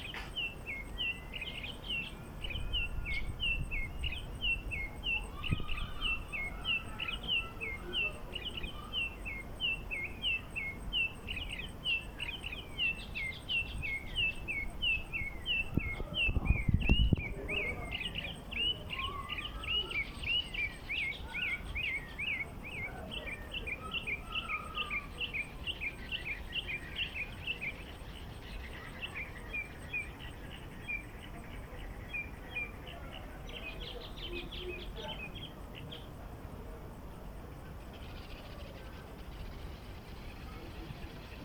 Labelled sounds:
African Thrush (Turdus pelios)
- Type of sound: song